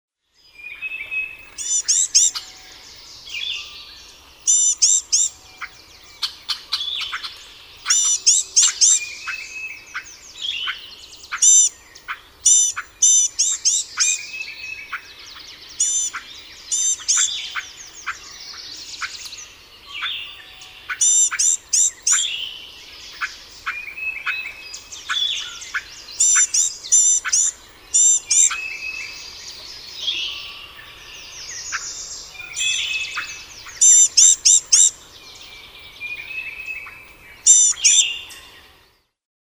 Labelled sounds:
Blue-grey Gnatcatcher (Polioptila caerulea)
- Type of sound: song
- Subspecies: caerulea
- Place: Barn Island Wildlife Management Area, New London Co., Connecticut, United States
- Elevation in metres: 3
- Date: 2010-05-07 7:40